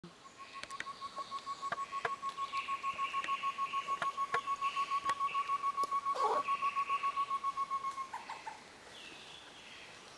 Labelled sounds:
Short-tailed Antthrush (Chamaeza campanisona)
- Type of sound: song
- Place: Guapiara, São Paulo, Brazil
- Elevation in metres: 850
- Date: 2015-10-03 09:00